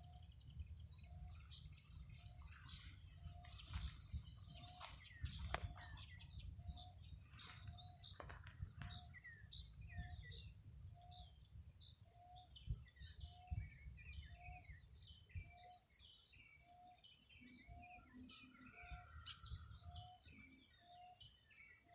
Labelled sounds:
Red-chested Flufftail (Sarothrura rufa)
- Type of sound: call